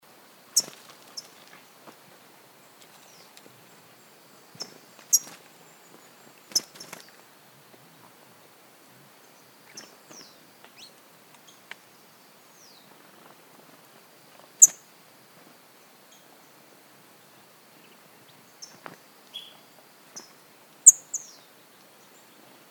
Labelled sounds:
Saffron-crowned Tanager (Tangara xanthocephala)
- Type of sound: call
- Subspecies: xanthocephala
- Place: Villa Rica area, Pasco, Peru
- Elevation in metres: 1830
- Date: 2008-05-06 10:03
- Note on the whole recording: Calls from a single bird that was foraging at low levels in a tree